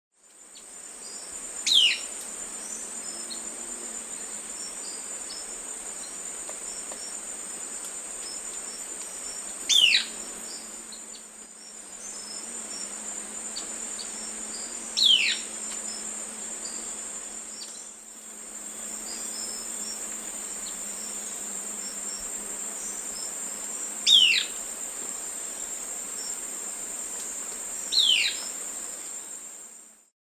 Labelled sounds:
White-bearded Manakin (Manacus manacus)
- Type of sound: call
- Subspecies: bangsi
- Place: Esmeraldas: Playa de Oro, village and vicinity, Río Santiago, Ecuador
- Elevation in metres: 80
- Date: 1997-06-05